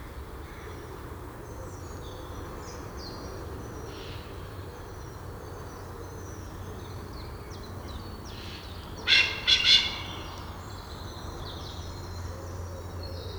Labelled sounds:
Lady Amherst's Pheasant (Chrysolophus amherstiae)
- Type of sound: call